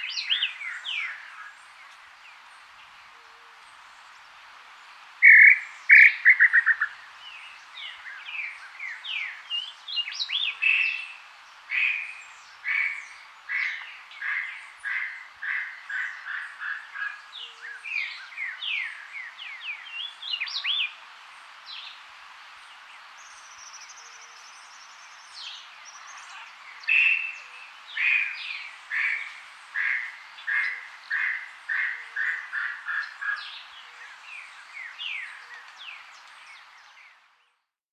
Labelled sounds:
Tataupa Tinamou (Crypturellus tataupa)
- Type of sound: song